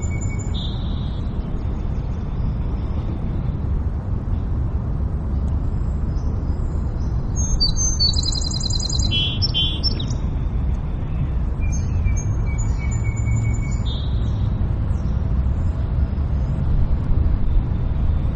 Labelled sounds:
Song Sparrow (Melospiza melodia)
- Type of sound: song